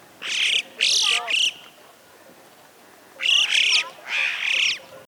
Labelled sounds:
Alpine Chough (Pyrrhocorax graculus)
- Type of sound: alarm call
- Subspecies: graculus
- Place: Fiè allo Sciliar, Südtirol, Trentino-Alto Adige, Italy
- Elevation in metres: 2500
- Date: 2019-09-03 15:30
- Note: Bird from a +60 group foraging on the slopes of Monte Petz in Schlern/Monte Sciliar and waiting for scraps from the outdoor tables of the Rifugio Bolzano mountain hut. Background noises: hikers and customers from Rifugio Bolzano Distance: <3m Equipment: Tascam DR-100mkIII + Sennheiser ME66/K6 + Rycote Super Softie Edits: -6dB high-pass filter at 200Hz